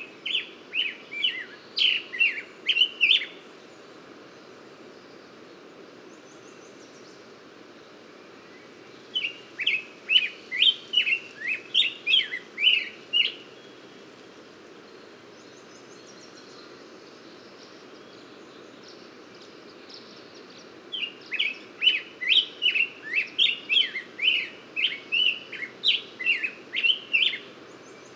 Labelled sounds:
Black-headed Grosbeak (Pheucticus melanocephalus)
- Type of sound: song